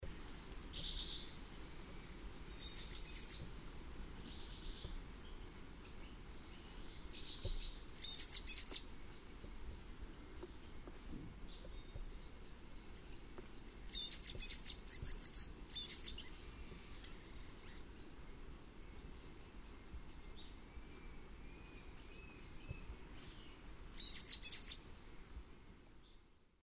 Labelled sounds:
Sooty Grassquit (Asemospiza fuliginosa)
- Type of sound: song
- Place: Boa Nova, BA - wet forest, Brazil
- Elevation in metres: 825
- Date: 2002-07-24 11:37
- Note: Inside humid forest. Not seen